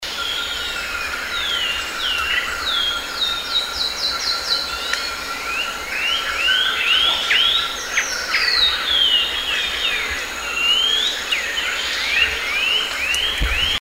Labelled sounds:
Western Bluebill (Spermophaga haematina)
- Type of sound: song
- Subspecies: pustulata
- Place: Lac Ossa Wildlife Reserve, Cameroon
- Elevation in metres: 0
- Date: 2012-03-25